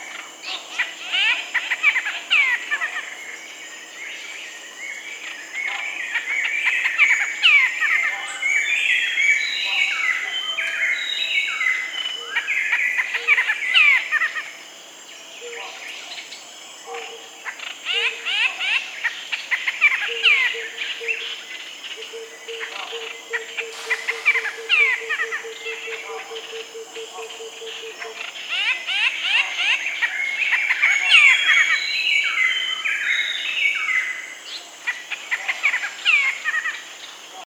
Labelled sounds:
Grey-olive Greenbul (Phyllastrephus cerviniventris)
- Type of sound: song